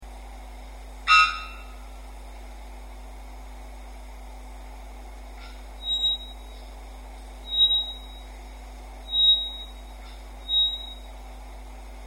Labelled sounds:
Three-wattled Bellbird (Procnias tricarunculatus)
- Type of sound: call
- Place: Monte Verde Cloud Forest Reserve, Costa Rica
- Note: two kinds of calls. video at